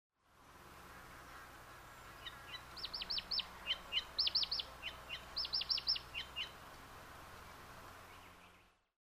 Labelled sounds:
Redthroat (Pyrrholaemus brunneus)
- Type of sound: song
- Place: Ikara-Flinders Ranges National Park, South Australia, Australia
- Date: 2023-10-22 16:00